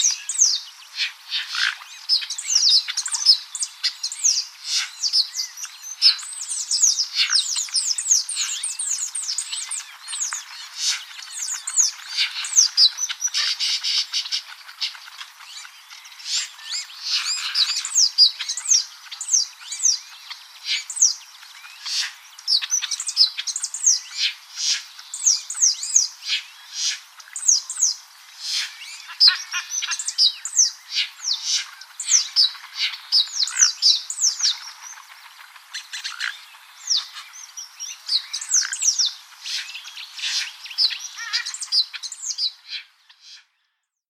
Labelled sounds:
Black-headed Weaver (Ploceus melanocephalus)